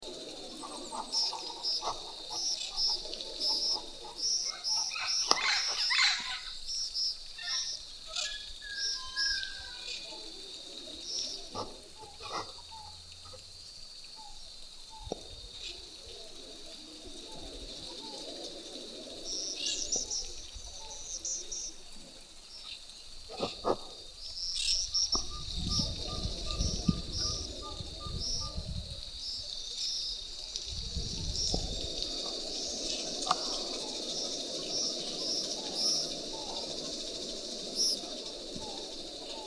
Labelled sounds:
Neotropical Palm Swift (Tachornis squamata)
- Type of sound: flight call
- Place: Três Lagoas, Mato Grosso do Sul, Brazil
- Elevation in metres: 320
- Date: 2012-08-13 06:00
- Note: FNJV 29425 - Casa da Floresta